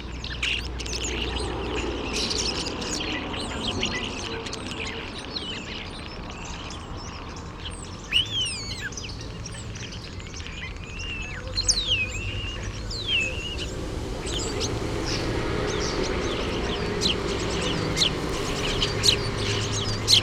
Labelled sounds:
Common Starling (Sturnus vulgaris)
- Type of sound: song